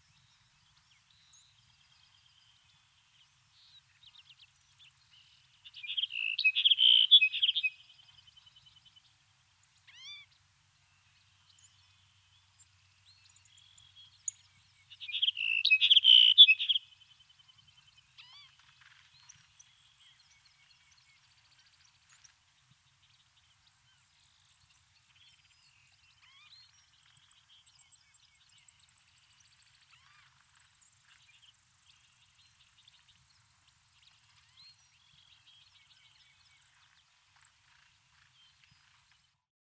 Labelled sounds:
Sagebrush Sparrow (Artemisiospiza nevadensis)